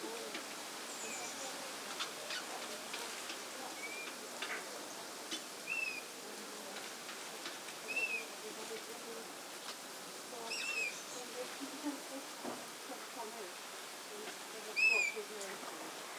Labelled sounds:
European Golden Plover (Pluvialis apricaria)
- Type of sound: call, flight call
- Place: Knott End-on-Sea, Fylde, Lancashire, England, United Kingdom
- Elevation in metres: 0
- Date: 2020-08-08 09:44